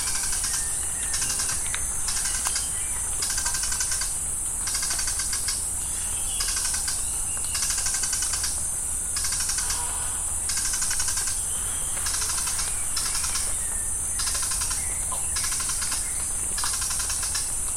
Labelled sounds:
Rufous-and-white Wren (Thryophilus rufalbus)
- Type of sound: call